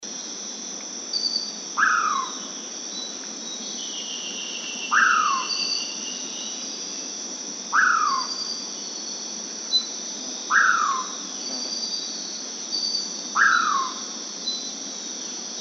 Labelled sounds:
Ocellated Poorwill (Nyctiphrynus ocellatus)
- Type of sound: song
- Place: Fazenda Bom Jesus, Alta Floresta, Mato Grosso, Brazil
- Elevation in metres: 260
- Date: 2016-04-15 17:53
- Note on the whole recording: Recorded using a Sony PCM-M10 recorder and Sennheiser ME-66 microphone